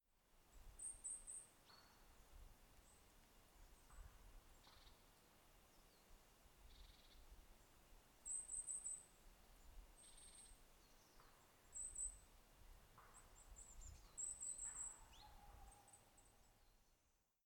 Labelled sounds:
Goldcrest (Regulus regulus)
- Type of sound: call
- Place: Kallvik, Helsinki, Uusimaa, Finland
- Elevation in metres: 0
- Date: 2019-09-27 13:00